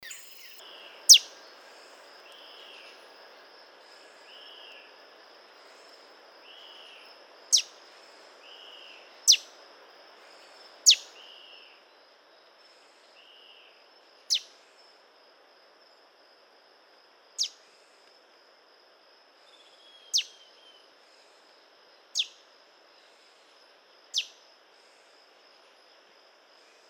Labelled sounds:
Buffy-fronted Seedeater (Sporophila frontalis)
- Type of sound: call
- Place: Intervales State Park. Carmo road, Brazil
- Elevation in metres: 900
- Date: 2004-04-05 09:22
- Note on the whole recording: humid forest - female-plumaged bird foraging in bamboo